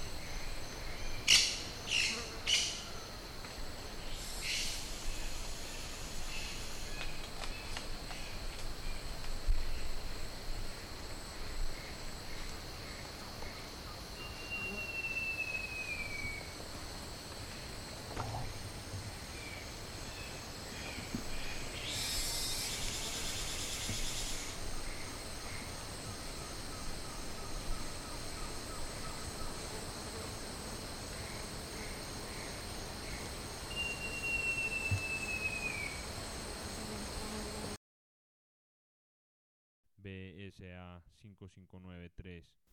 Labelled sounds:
Great Jacamar (Jacamerops aureus)